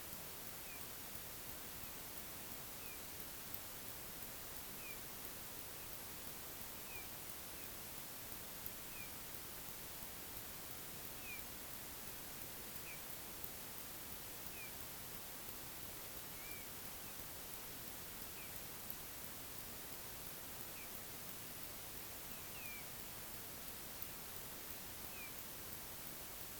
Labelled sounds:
Eurasian Bullfinch (Pyrrhula pyrrhula)
- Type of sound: call, subsong
- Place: Chapelle-des-Bois, Doubs, Bourgogne-Franche-Comté, France
- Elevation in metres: 1200
- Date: 2020-12-30 08:00